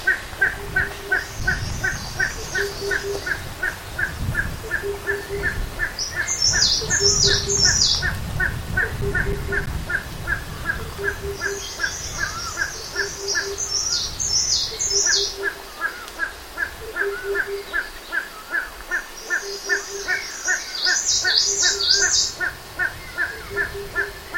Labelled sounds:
Temminck's Tragopan (Tragopan temminckii)
- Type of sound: call
- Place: Foping Nature Reserve, Qinling Mountains, Shaanxi, China
- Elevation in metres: 1600
- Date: 2015-05-27 08:30